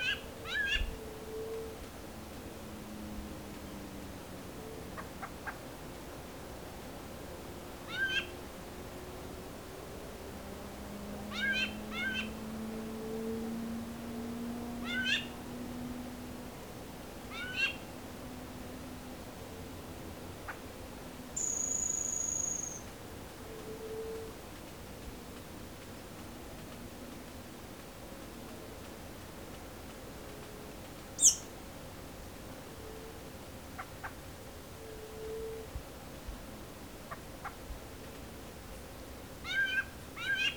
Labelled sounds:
Rufous-bellied Thrush (Turdus rufiventris)
- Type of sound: call